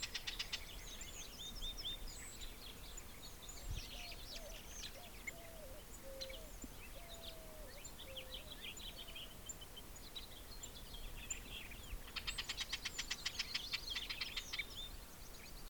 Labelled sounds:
Cactus Wren (Campylorhynchus brunneicapillus)